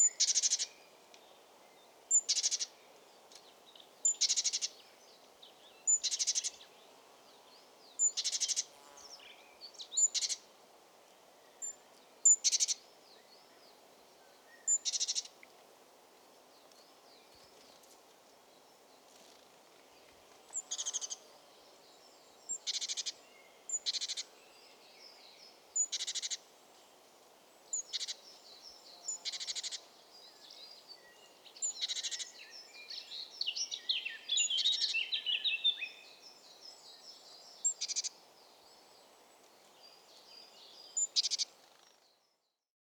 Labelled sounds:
Great Tit (Parus major)
- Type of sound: call